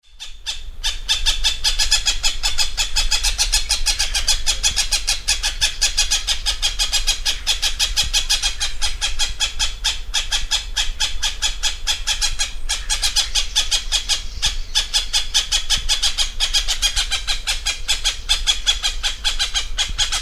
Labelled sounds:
White-tailed Jay (Cyanocorax mystacalis)
- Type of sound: call
- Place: Bosque de Pomac, Lambayeque, Peru
- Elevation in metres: 80
- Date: 2010-12-06 9:25
- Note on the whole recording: 3-4 birds present (vocal?)